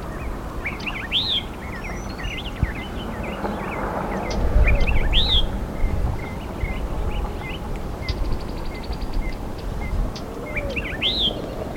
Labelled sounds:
White-eyed Vireo (Vireo griseus)
- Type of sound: song